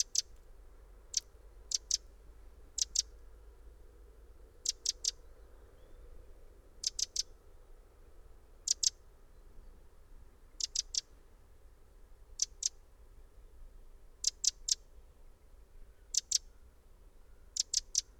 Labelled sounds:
Eurasian Wren (Troglodytes troglodytes)
- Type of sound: call